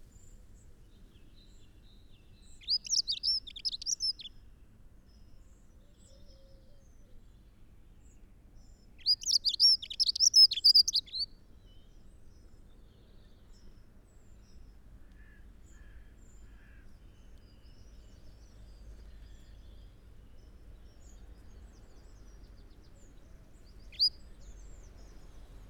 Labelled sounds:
Dunnock (Prunella modularis)
- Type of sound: song